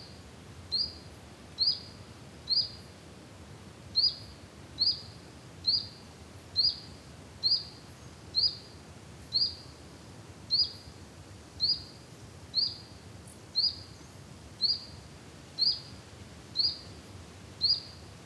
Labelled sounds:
Common Chiffchaff (Phylloscopus collybita)